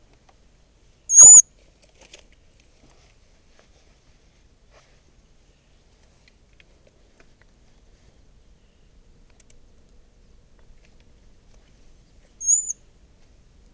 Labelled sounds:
Brown-headed Cowbird (Molothrus ater)
- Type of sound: alarm call
- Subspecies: obscurus
- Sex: male
- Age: juvenile
- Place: Topolobampo, Ahome, Sinaloa, Mexico
- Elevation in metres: 40
- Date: 2020-06-09 07:00
- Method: field recording, in the hand